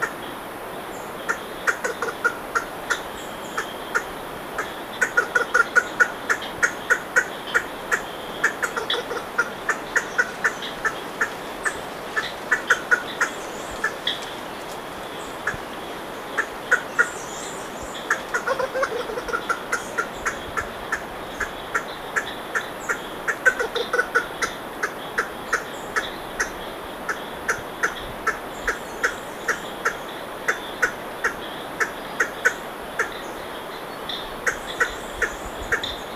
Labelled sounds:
Andean Motmot (Momotus aequatorialis)
- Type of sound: display?